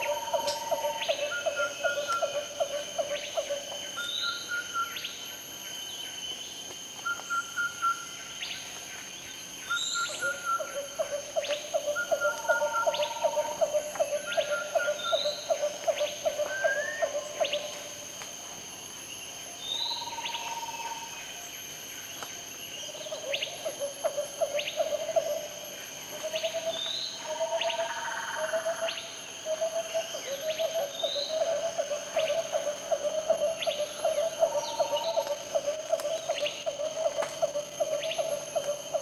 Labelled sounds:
Golden-whiskered Barbet (Psilopogon chrysopogon)
- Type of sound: song